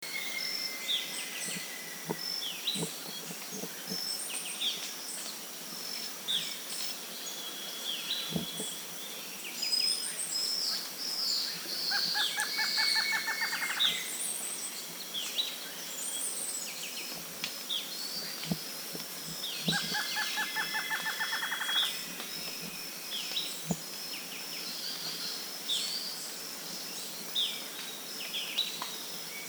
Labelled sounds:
Euler's Flycatcher (Lathrotriccus euleri)
- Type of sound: song
- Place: Taquara - Belmonte, Bahia, Brazil
- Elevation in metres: 220
- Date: 2016-08-31 07:00